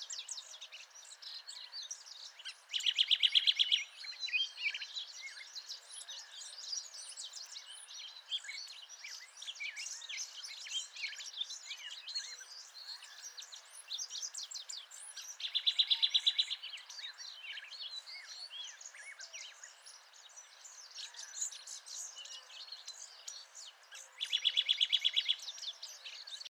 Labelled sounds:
Canyon Towhee (Melozone fusca)
- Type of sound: song